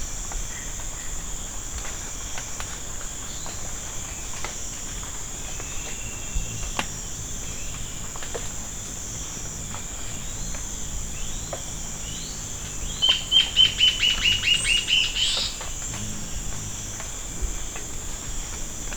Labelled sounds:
Peruvian Warbling Antbird (Hypocnemis peruviana)
- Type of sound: song